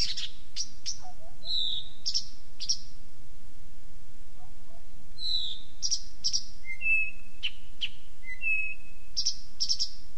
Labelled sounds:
Blyth's Reed Warbler (Acrocephalus dumetorum)
- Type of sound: song